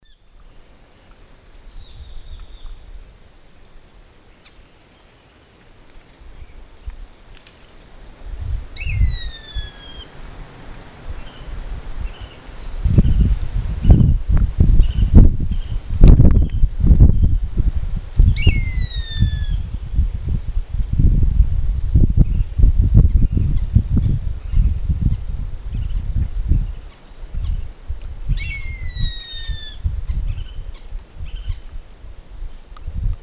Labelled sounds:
Grey Hawk (Buteo plagiatus)
- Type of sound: song
- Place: Marble Hill Farms, Jose Santos Guardiola, Bay Islands (Roatán), Honduras
- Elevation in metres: 20
- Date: 2014-06-09 06:00